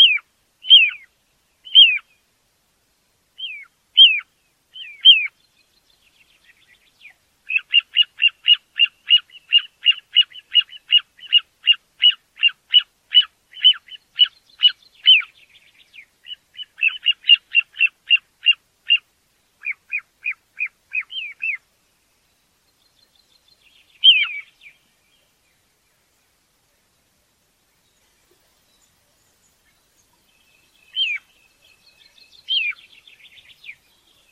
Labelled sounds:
Little Ringed Plover (Charadrius dubius)